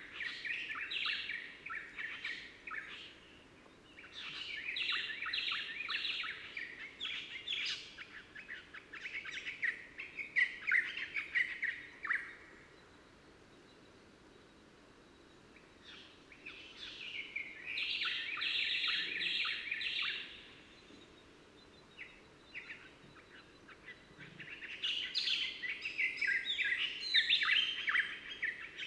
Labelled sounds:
Bronzed Drongo (Dicrurus aeneus)
- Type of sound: song